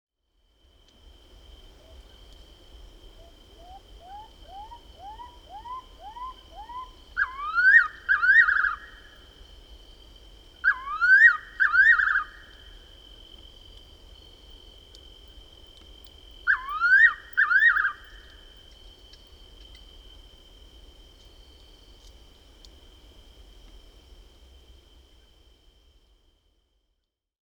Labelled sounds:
Fiery-necked Nightjar (Caprimulgus pectoralis)
- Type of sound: song
- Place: Makhado Local Municipality (near Louis Trichardt), Vhembe District Municipality, Limpopo, South Africa
- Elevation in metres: 1100
- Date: 2023-09-02 20:00